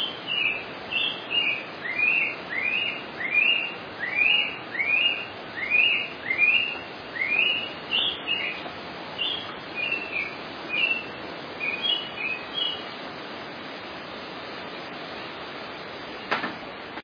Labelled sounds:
African Thrush (Turdus pelios)
- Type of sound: song